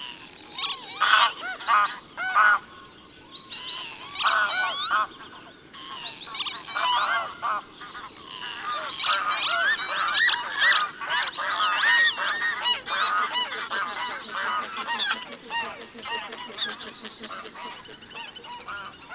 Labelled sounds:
Northern Lapwing (Vanellus vanellus)
- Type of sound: song